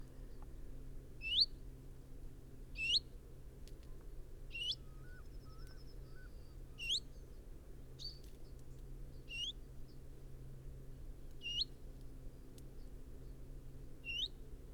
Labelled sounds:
Willow Warbler (Phylloscopus trochilus)
- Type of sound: call
- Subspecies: trochilus
- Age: adult
- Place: Ryedale District, (near Weaverthorpe), North Yorkshire, England, United Kingdom
- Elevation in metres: 90
- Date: 2020-08-08 07:02
- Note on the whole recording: Willow warbler call ... dpa 4060s in a parabolic to MixPre3 ... not edited ... background noise